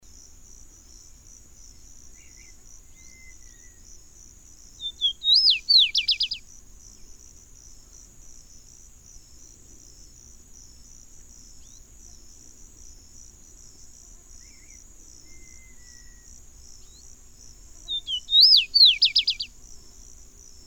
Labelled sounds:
Rufous-collared Sparrow (Zonotrichia capensis)
- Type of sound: song
- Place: Barreira do Campo, PA, Brazil
- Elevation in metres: 170
- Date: 2002-01-27 08:19
- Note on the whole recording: Cerrado